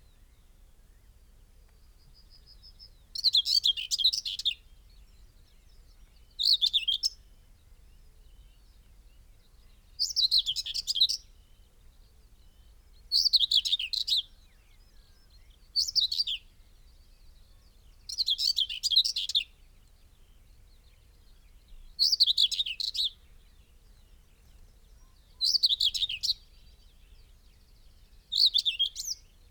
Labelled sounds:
Common Whitethroat (Curruca communis)
- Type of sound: song